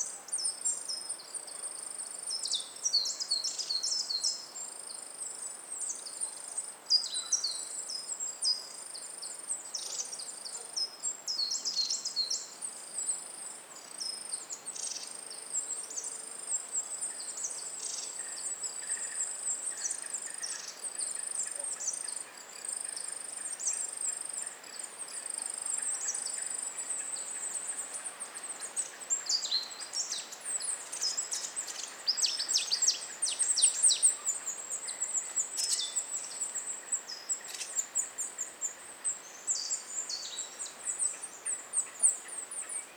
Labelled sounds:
Coal Tit (Periparus ater)